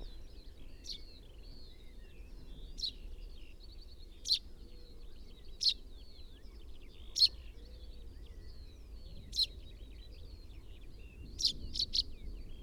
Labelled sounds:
Common Chaffinch (Fringilla coelebs)
- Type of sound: call